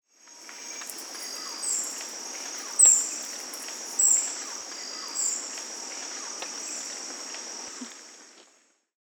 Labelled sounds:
Azure Kingfisher (Ceyx azureus)
- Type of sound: flight call
- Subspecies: lessonii
- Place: near Malagufuk, Klasow Valley, Sorong, Papua Barat, Indonesia
- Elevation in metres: 100
- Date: 2019-08-19 08:30